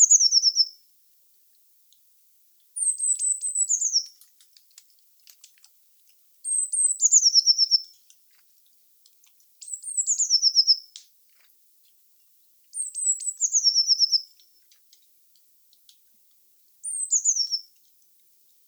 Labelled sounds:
Eurasian Blue Tit (Cyanistes caeruleus)